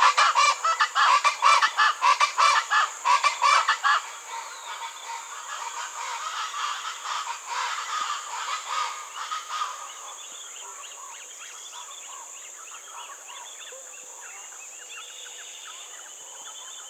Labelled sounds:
Chestnut-winged Chachalaca (Ortalis garrula)
- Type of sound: song